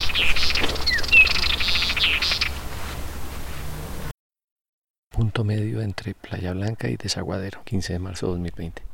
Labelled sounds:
Apolinar's Wren (Cistothorus apolinari)
- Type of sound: song
- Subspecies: apolinari
- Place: Vereda Suse, Aquitania, Lago de Tota (5.495, -72.948) - Aquitania, Boyacá, Colombia
- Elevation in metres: 3000
- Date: 2020-03-15 08:30